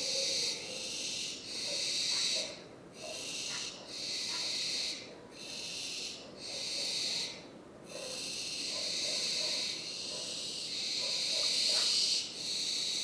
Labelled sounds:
Western Barn Owl (Tyto alba)